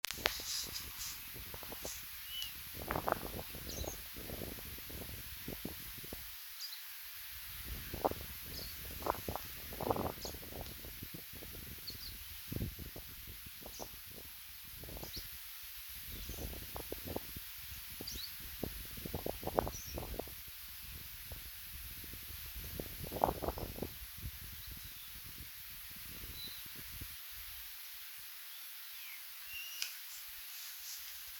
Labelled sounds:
Pallas's Leaf Warbler (Phylloscopus proregulus)
- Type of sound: call
- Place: Sandby borg, Mörbylånga, Öland, Sweden
- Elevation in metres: 0
- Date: 2020-10-17 11:23
- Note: Probably a freshly arrived individual, found along the shore. Very actively moving around in the shrubs, slowly moving inland while calling all the time. Recorded with a Samsung S8 phone (app: Hi-Res Audio Recorder), then edited with the app WaveEditor to reduce noise at low (<1K) and high (>10K) frequencies